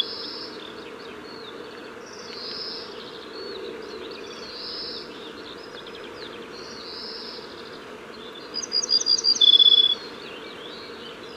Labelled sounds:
Ortolan Bunting (Emberiza hortulana)
- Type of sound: song